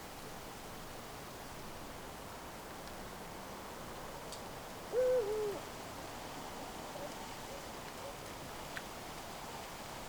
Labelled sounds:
Eurasian Eagle-Owl (Bubo bubo)